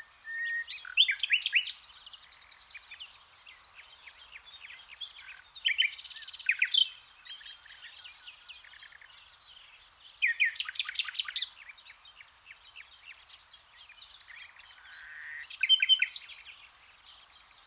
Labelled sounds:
Common Nightingale (Luscinia megarhynchos)
- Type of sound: song